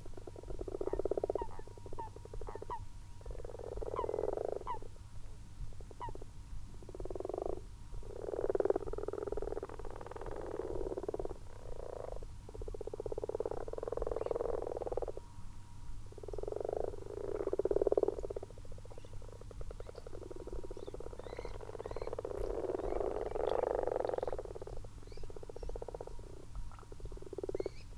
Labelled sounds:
Common Frog (Rana temporaria)
- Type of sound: advertisement call